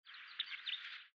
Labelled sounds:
Kittlitz's Plover (Charadrius pecuarius)
- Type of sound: call
- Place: West Coast NP, Langebaan, Western Cape, South Africa
- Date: 2017-09-25 08:00
- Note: Single soft call when taking off